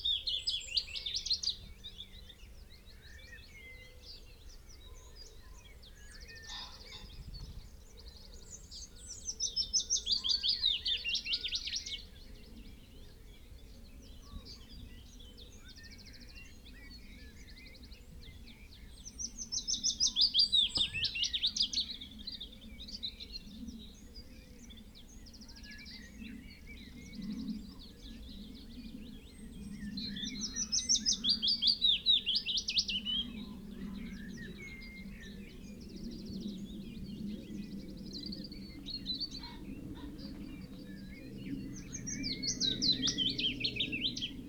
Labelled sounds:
Willow Warbler (Phylloscopus trochilus)
- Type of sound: song